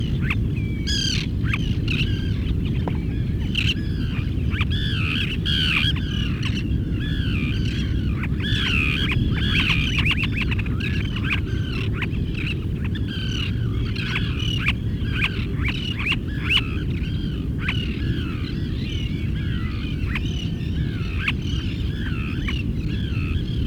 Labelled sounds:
Semipalmated Plover (Charadrius semipalmatus)
- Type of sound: call
- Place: Chatham, Barnstable County, Massachusetts, United States
- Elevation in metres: 0
- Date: 2001-08-16